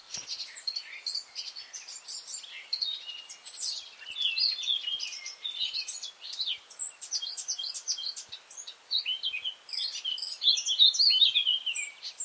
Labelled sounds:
Eurasian Blackcap (Sylvia atricapilla)
- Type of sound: song
- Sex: male
- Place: Gmina Wilków (near Zastów Karczmiski), Opole Lubelskie County, Lublin Voivodeship, Poland
- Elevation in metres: 120
- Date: 2014-04-17 08:00
- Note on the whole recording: Bird imitating Luscinia luscinia and short bits of few other species